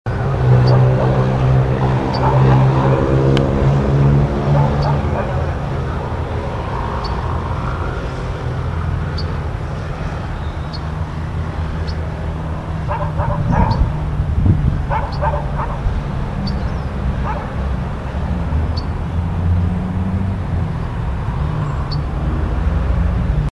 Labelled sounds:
Northern Waterthrush (Parkesia noveboracensis)
- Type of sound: song
- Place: Colombia Humedal Jaboque, ciudad de Bogota, Colombia
- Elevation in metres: 2300
- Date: 2011-10-28 08:00